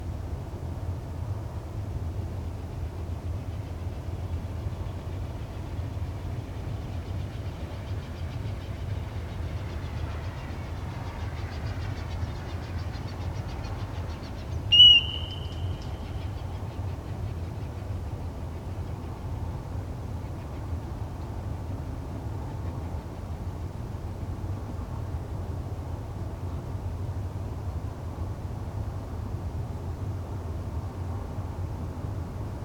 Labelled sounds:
European Golden Plover (Pluvialis apricaria)
- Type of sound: nocturnal flight call
- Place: Les Molières, Essonne, Île-de-France, France
- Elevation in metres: 170
- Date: 2022-02-09 00:00